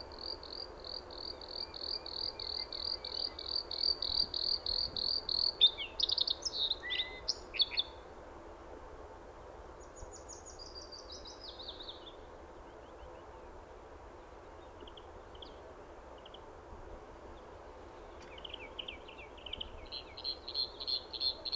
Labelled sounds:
Bluethroat (Luscinia svecica)
- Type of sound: song